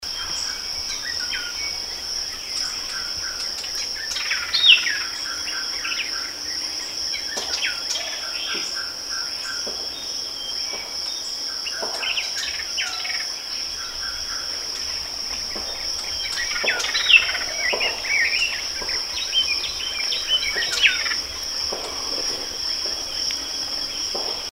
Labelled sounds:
African Hill Babbler (Sylvia abyssinica)
- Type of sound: song
- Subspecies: monachus
- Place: Mount Cameroon, Cameroon
- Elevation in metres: 1600
- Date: 2012-03-27